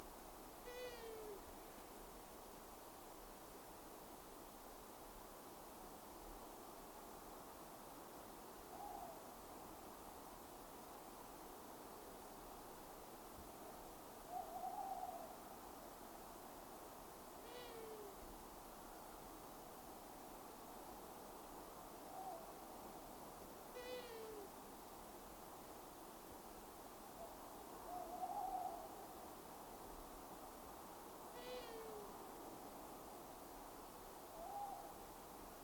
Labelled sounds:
Long-eared Owl (Asio otus)
- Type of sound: call
- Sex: female
- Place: Strathspey, Scotland, United Kingdom
- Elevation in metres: 210
- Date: 2021-03-16 20:00